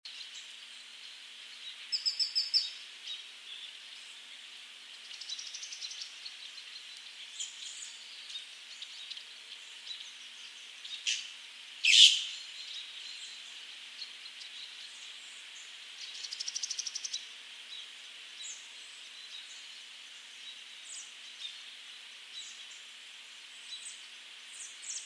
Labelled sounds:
Sharp-shinned Hawk (Accipiter striatus)
- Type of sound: call
- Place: West Deptford, Gloucester, New Jersey, United States
- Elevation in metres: 10
- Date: 2011-10-18 08:10